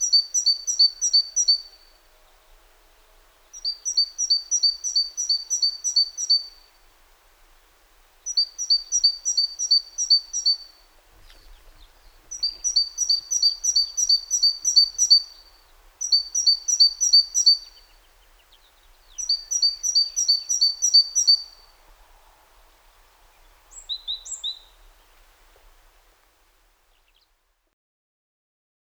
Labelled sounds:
Great Tit (Parus major)
- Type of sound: song